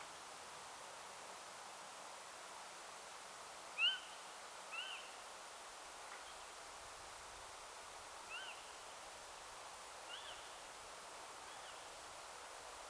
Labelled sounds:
Western Marsh Harrier (Circus aeruginosus)